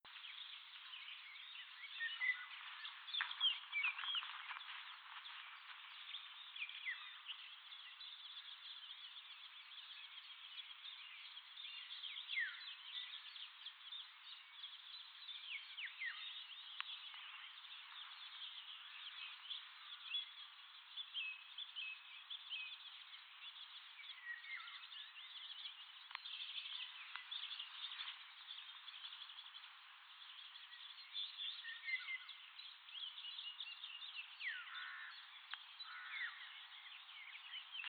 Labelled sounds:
Eurasian Golden Oriole (Oriolus oriolus)
- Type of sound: song
- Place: Ulvshale Sommerhusområde, Stege, Vordingborg Municipality, Region Zealand, Denmark
- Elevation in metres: 15
- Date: 2020-05-15 05:36
- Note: Recording equiptment and software: Sony Xperia ZX1 (mobile phone) and RecForce II Pro. File editing: Sound amplified and filters used